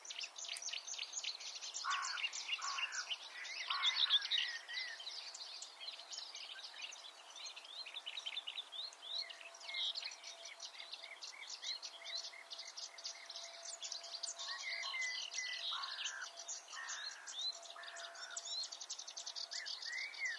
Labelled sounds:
Marsh Warbler (Acrocephalus palustris)
- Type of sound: song